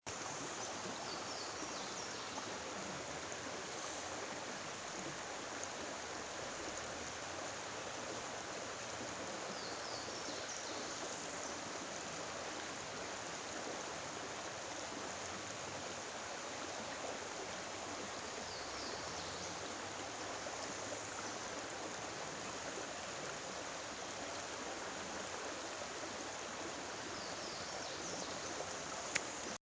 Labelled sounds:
Swainson's Warbler (Limnothlypis swainsonii)
- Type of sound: song
- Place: Park Headquarters Rd W, Sugarlands, Great Smoky Mountains National Park, Tennessee, United States
- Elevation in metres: 460
- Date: 2015-05-14 08:49